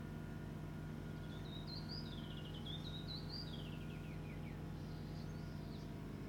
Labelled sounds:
Canyon Wren (Catherpes mexicanus)
- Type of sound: call, song
- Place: Calvillo Municipality, Aguascalientes, Mexico
- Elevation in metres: 2000
- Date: 2019-07-27 08:30
- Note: I seem to me this is some sort of wren but as much I've investigated and heard dozens of audios none of them matches with this pattern